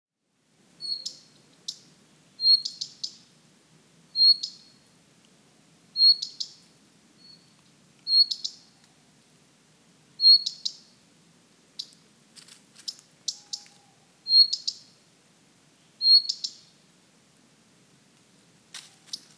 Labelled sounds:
Common Redstart (Phoenicurus phoenicurus)
- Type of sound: call
- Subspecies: samamisicus
- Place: Darkesh, Maneh Va Samalqan, North Khorasan Province, Iran
- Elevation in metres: 1600
- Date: 2022-04-29 19:55